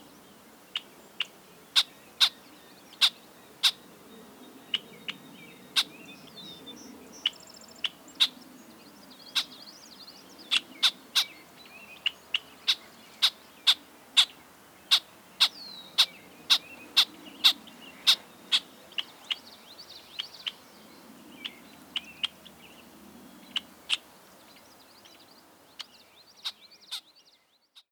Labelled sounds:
Red-winged Blackbird (Agelaius phoeniceus)